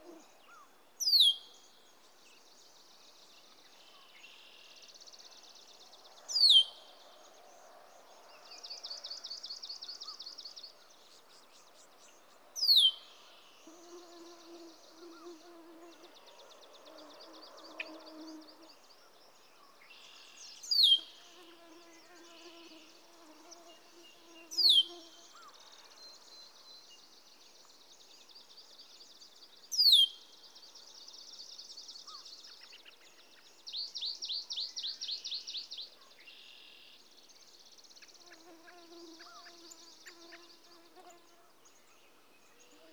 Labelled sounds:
Red-winged Blackbird (Agelaius phoeniceus)